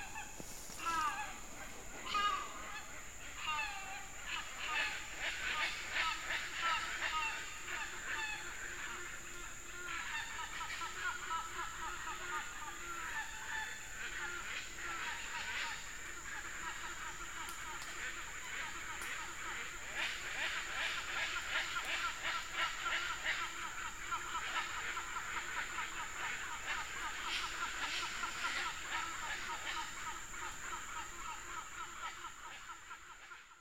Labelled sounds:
White-thighed Hornbill (Bycanistes albotibialis)
- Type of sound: call